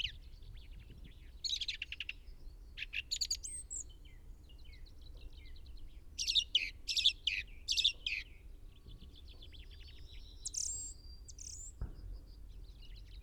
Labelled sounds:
Song Thrush (Turdus philomelos)
- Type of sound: song